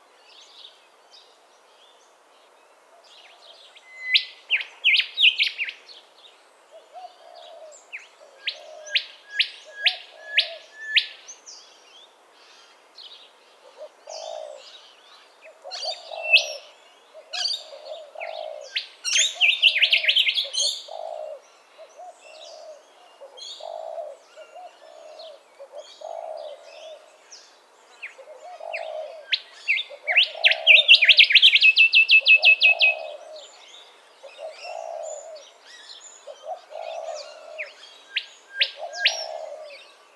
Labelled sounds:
Rufous Whistler (Pachycephala rufiventris)
- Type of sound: song